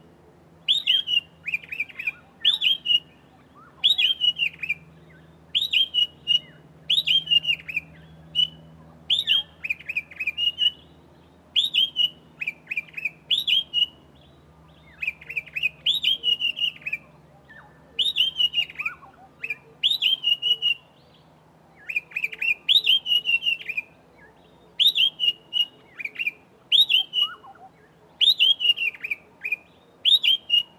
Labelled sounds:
White-browed Scrub Robin (Cercotrichas leucophrys)
- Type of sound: song
- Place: Port Alfred, Western District, Eastern Cape, South Africa
- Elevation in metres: 160
- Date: 2019-08-10 09:00
- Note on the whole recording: Bird seen calling from a bush on a calm late winter's morning